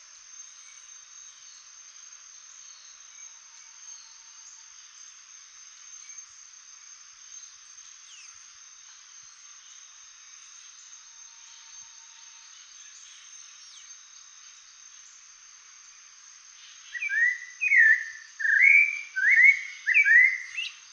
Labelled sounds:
Spectacled Thrush (Turdus nudigenis)
- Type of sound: song